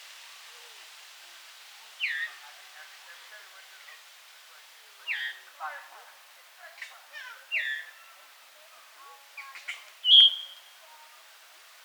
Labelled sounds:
Veery (Catharus fuscescens)
- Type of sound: call